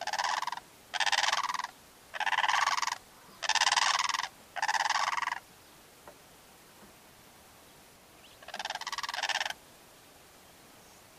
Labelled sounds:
Blue Crane (Grus paradisea)
- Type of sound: call